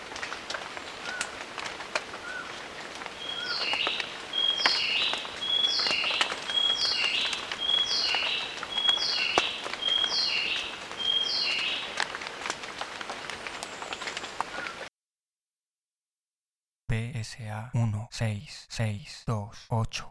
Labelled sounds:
Grey-breasted Wood Wren (Henicorhina leucophrys)
- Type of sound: song
- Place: Huila, San Agustín, Reserva Los Yalcones, Cerca a la casa de la Reserva, Colombia
- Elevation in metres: 2500
- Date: 2005-08-15